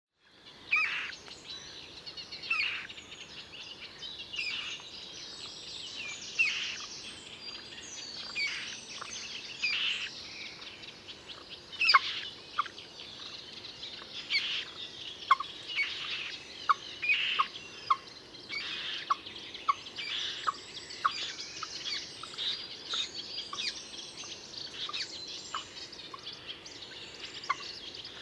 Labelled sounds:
Common Moorhen (Gallinula chloropus)
- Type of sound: call
- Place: Bornem, Antwerpen, Vlaanderen, Belgium
- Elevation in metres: 0
- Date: 2020-05-26 07:45